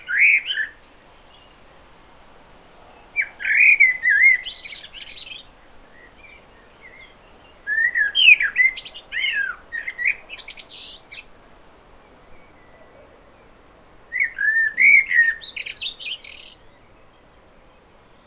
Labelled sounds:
Common Blackbird (Turdus merula)
- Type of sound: song